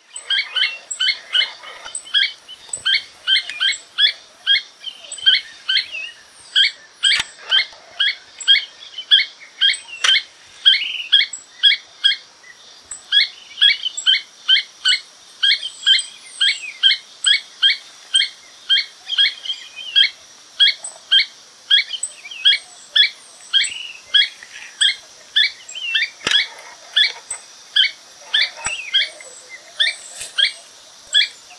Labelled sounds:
Rusty-backed Spinetail (Cranioleuca vulpina)
- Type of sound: song